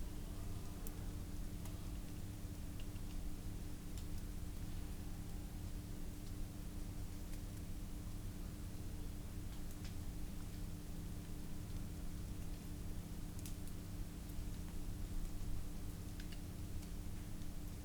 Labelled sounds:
Tawny Owl (Strix aluco)
- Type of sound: call